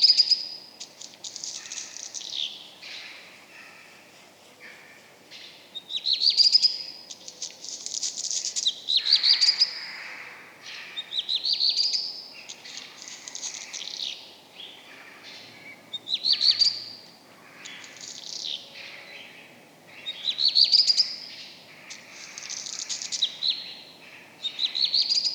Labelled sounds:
Black Redstart (Phoenicurus ochruros)
- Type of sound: song